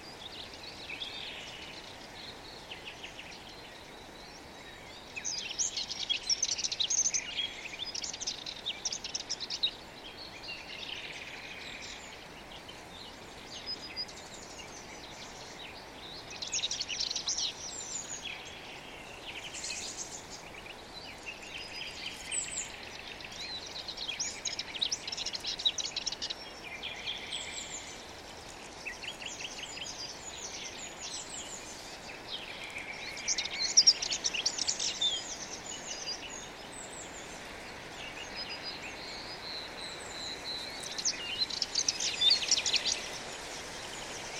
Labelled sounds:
Eastern Subalpine Warbler (Curruca cantillans)
- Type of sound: song